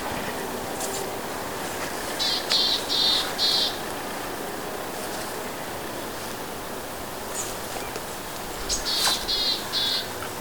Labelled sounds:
Willow Tit (Poecile montanus)
- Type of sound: song
- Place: Grootbroek, Sint-Agatha-Rode, Flemish Brabant, Flanders, Belgium
- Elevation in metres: 30
- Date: 2021-01-17 16:00
- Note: quelques individus présents dans cette réserve naturelle